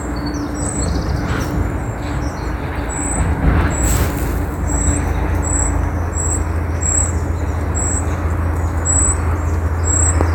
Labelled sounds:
Eurasian Treecreeper (Certhia familiaris)
- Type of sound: call
- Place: Osijek, Osijek Oblast, Osijek-Baranja County, Croatia
- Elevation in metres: 90
- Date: 2021-11-02 12:00